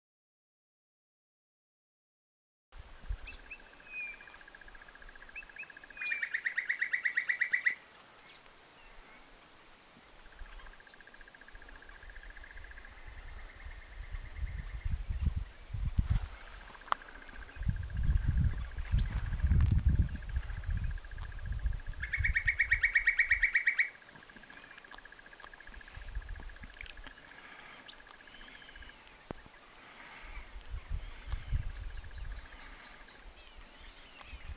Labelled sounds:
Bokmakierie (Telophorus zeylonus)
- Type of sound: call
- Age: adult
- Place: Elandsberg, Zastron, Free State, South Africa
- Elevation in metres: 1600
- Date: 2023-03-16 12:30